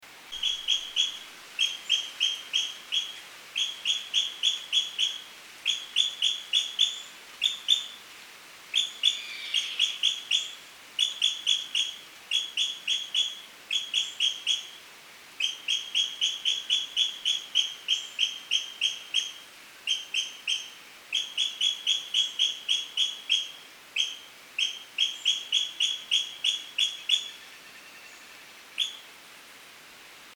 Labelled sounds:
Scale-crested Pygmy Tyrant (Lophotriccus pileatus)
- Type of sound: call
- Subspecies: luteiventris
- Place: San Gerardo Biological Station, Guanacaste, Costa Rica
- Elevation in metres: 1200
- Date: 2019-02-07